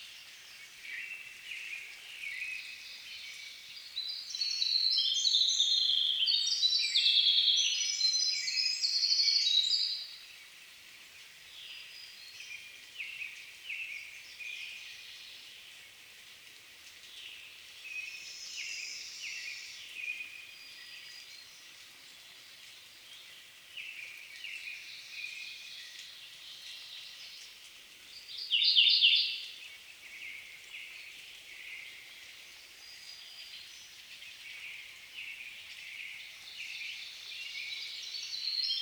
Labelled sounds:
Mourning Warbler (Geothlypis philadelphia)
- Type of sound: song